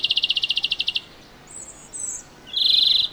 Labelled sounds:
European Greenfinch (Chloris chloris)
- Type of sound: call
- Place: Arrondissement de Lille (prors de Forest-sur-Marque), Nord, Hauts-de-France, France
- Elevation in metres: 30
- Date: 2024-03-21 13:30